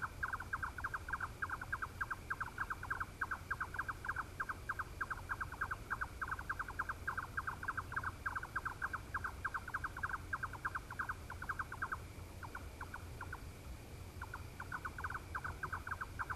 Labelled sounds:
Red-necked Nightjar (Caprimulgus ruficollis)